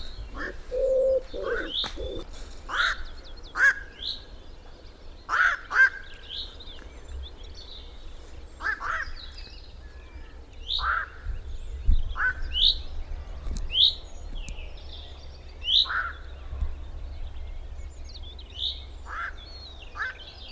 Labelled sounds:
Black-crowned Night Heron (Nycticorax nycticorax)
- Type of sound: call